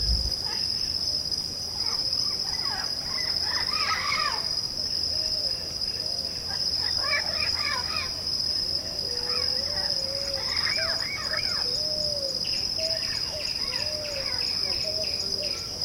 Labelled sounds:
Turquoise-fronted Amazon (Amazona aestiva)
- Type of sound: flight call
- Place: Pilcomayo, Formosa, Argentina
- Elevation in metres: 80
- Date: 2018-04-19 09:30